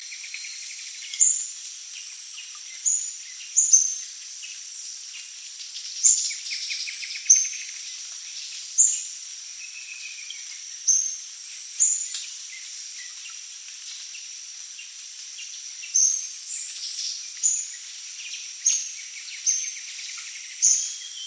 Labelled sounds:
Yellow-olive Flatbill (Tolmomyias sulphurescens)
- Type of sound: song
- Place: Roura, Crique Saint-Georges, French Guiana
- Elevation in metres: 10
- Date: 2018-06-03 09:30
- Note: In a canopy flock. Bird not seen